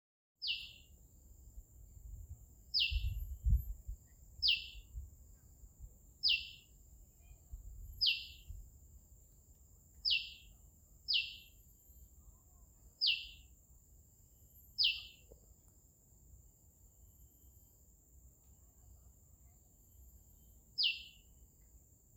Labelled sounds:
Common Tailorbird (Orthotomus sutorius)
- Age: adult
- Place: Upper Seletar Reservoir Park, Singapore
- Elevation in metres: 30
- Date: 2021-04-17 11:14